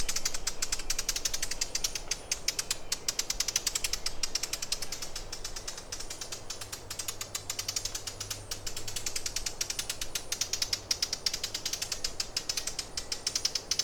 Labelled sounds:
Grey-breasted Wood Wren (Henicorhina leucophrys)
- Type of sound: call
- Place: Yellow House trail, Mindo, Pichincha, Ecuador
- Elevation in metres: 1300
- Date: 2011-04-26 07:36
- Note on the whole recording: scold calls from bird moving 360 deg around my position during the recording. Vocalized thusly for over a minute before I even started. I did pish for a bit before I arrived in that spot - not sure if that's what set him off